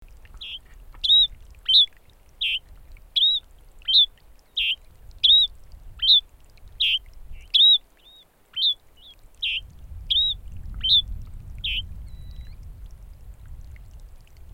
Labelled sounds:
Yellow-bridled Finch (Melanodera xanthogramma)
- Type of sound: song
- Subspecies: xanthogramma
- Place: Cerro de la Bandera, Puerto Williams, Chile
- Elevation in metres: 600
- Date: 2010-01-18 13:00
- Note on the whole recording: After pishing